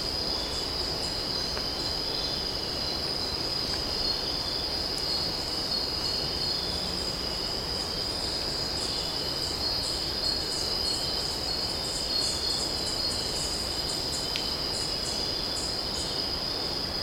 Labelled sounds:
Wattled Guan (Aburria aburri)
- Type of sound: song